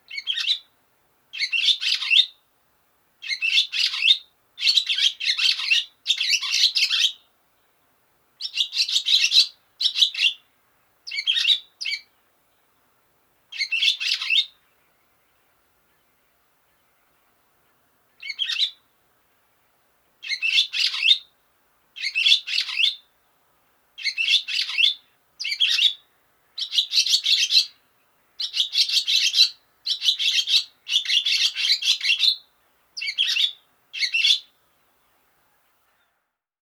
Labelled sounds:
Barn Swallow (Hirundo rustica)
- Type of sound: dawn song